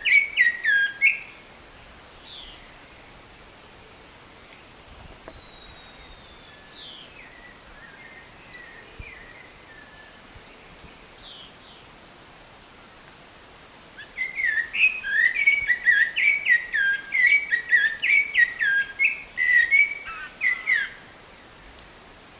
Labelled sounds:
Rufous-bellied Thrush (Turdus rufiventris)
- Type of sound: song